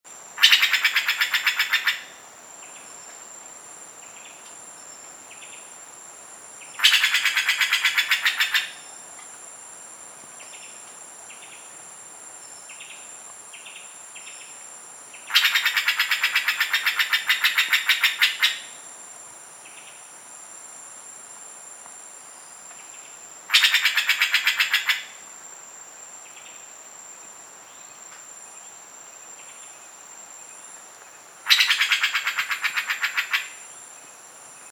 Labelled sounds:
Black-crowned Antpitta (Pittasoma michleri)
- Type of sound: call
- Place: Cerro Pirre (middle), Panama
- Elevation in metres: 600
- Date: 2016-12-12